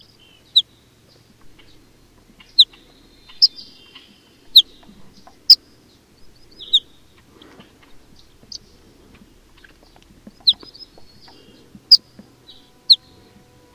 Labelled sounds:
Grey-necked Bunting (Emberiza buchanani)
- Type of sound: call, song
- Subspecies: neobscura
- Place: Uygur District, Almaty Province, Kazakhstan
- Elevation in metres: 900
- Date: 2005-06-09